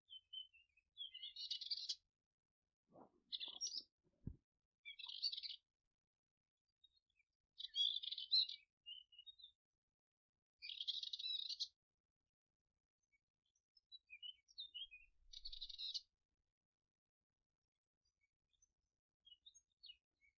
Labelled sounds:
Dartford Warbler (Curruca undata)